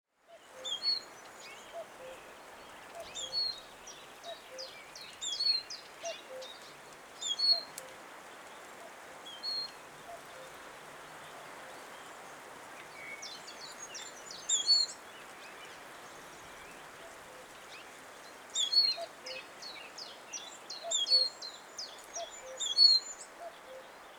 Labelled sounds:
Eurasian Siskin (Spinus spinus)
- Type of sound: call
- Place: Kolochava, Mizhhirs'kyi district, Zakarpattia Oblast, Ukraine
- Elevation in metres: 1400
- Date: 2023-05-12 09:05